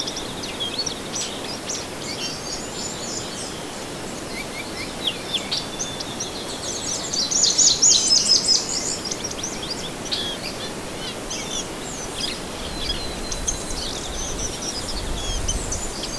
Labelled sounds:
Blue-grey Gnatcatcher (Polioptila caerulea)
- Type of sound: song